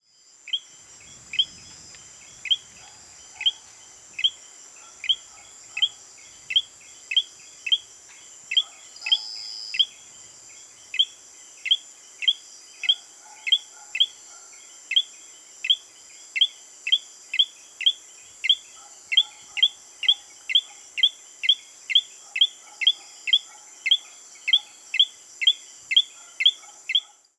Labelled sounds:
Puerto Rican Red-eyed Frog (Eleutherodactylus antillensis)
- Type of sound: advertisement call
- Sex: male
- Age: adult
- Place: Culebra, Flamenco, Culebra, Puerto Rico
- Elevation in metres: 30
- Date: 2013-05-24 19:35